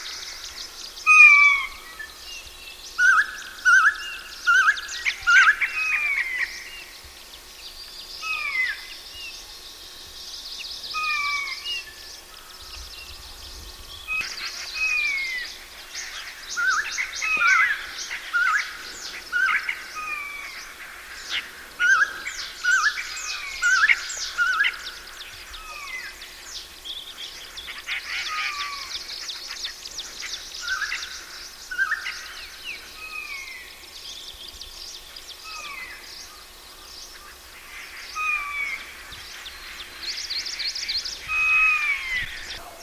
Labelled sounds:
Giant Laughingthrush (Ianthocincla maxima)